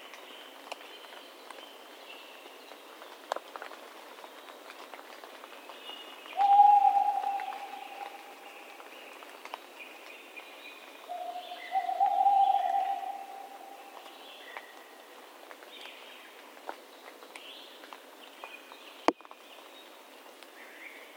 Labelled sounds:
Tawny Owl (Strix aluco)
- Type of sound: song